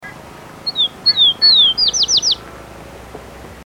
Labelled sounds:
Rufous-collared Sparrow (Zonotrichia capensis)
- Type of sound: song
- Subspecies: pulacayensis
- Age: adult
- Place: Laguna Nimez, Calafate, Santa Cruz, Argentina., Argentina
- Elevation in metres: 180
- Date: 2020-01-12 11:00